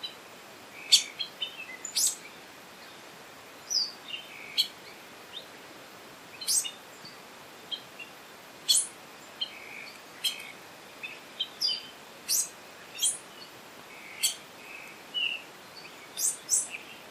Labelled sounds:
White-lined Tanager (Tachyphonus rufus)